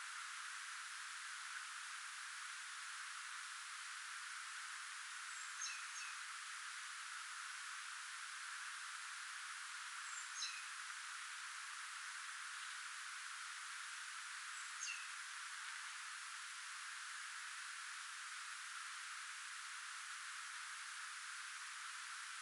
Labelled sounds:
Great Tit (Parus major)
- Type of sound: call